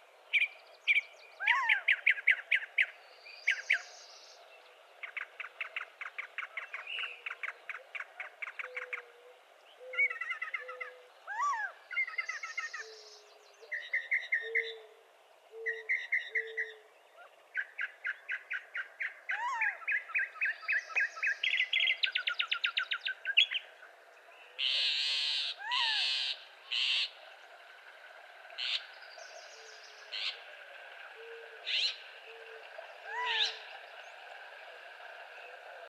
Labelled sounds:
Northern Mockingbird (Mimus polyglottos)
- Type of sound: song